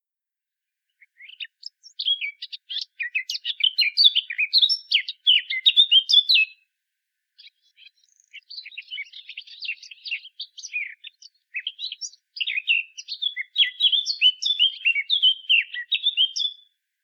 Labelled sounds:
Eurasian Blackcap (Sylvia atricapilla)
- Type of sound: song
- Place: Saint-Bonnet-Tronçais, Allier, Auvergne, France
- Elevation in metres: 240
- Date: 2015-07-14 18:25